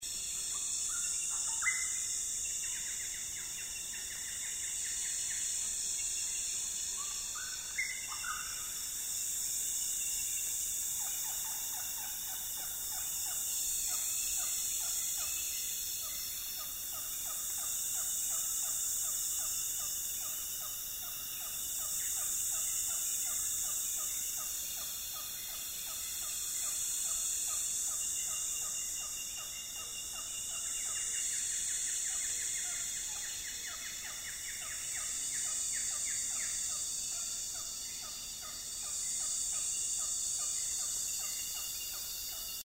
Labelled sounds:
Western Nicator (Nicator chloris)
- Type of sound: call
- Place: Ivindo, Ogooue-Ivindo, Gabon
- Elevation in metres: 550
- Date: 2018-09-29 08:00